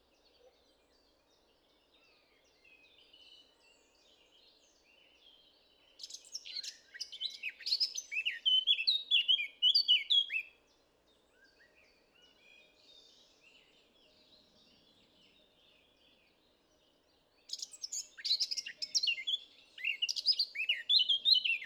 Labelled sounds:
Eurasian Blackcap (Sylvia atricapilla)
- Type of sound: song